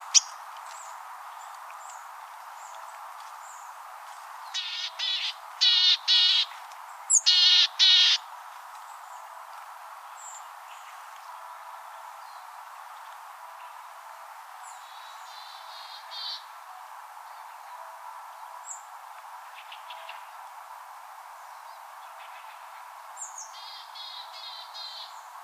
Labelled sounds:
Willow Tit (Poecile montanus)
- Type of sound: call
- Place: Siebentischwald, Augsburg, Bavarian Swabia, Bavaria, Germany
- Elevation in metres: 500
- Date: 2014-10-25 10:30
- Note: -- in mixed forest